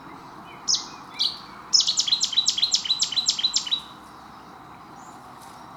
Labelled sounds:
Cetti's Warbler (Cettia cetti)
- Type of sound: song
- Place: Santiago (near Tavira), Tavira, Faro, Portugal
- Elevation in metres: 10
- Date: 2019-02-25 18:23